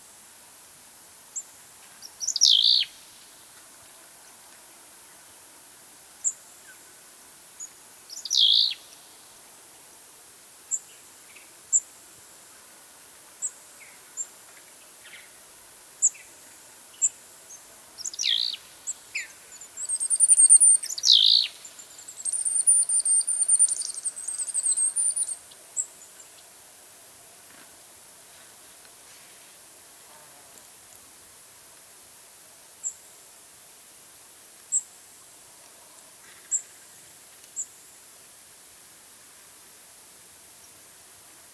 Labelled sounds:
Mexican Chickadee (Poecile sclateri)
- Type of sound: song